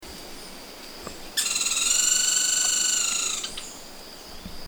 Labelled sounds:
Sepia-capped Flycatcher (Leptopogon amaurocephalus)
- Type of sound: song
- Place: Estação Veracruz, Porto Seguro, BA, Brazil
- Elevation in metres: 70
- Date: 2012-05-13 10:30
- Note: FNJV 29815 - Casa da Floresta